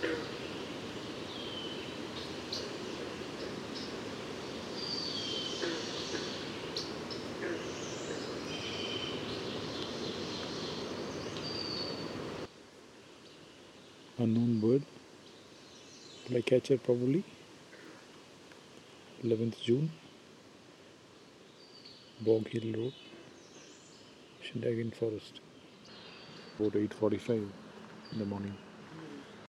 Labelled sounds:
Least Flycatcher (Empidonax minimus)